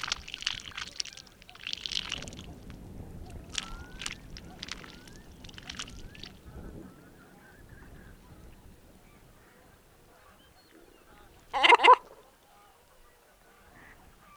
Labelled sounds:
Baikal Teal (Sibirionetta formosa)
- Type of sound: call